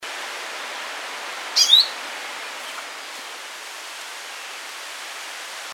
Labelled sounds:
Kauai Amakihi (Chlorodrepanis stejnegeri)
- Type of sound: call
- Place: Alaka'i Swamp trail, Kaua'i, Hawaii, United States
- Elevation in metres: 1100
- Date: 2014-04-08 09:30